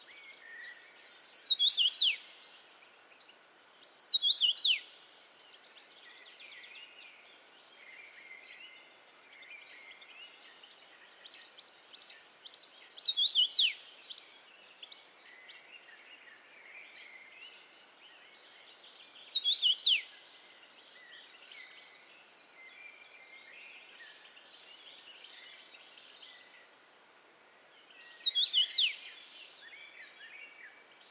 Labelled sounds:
Common Rosefinch (Carpodacus erythrinus)
- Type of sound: song
- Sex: male
- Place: Mścichy, Gmina Radziłów, grajewski, podlaskie, Poland
- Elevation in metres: 100
- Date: 2022-06-05 19:45
- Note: marshland, such as XC743413